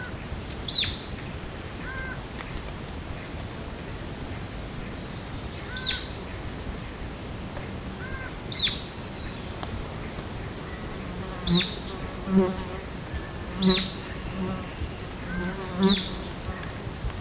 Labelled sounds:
Buff-browed Foliage-gleaner (Syndactyla rufosuperciliata)
- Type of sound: call
- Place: PP Urugua-i, Misiones, Argentina
- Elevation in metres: 320
- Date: 2019-04-02 08:30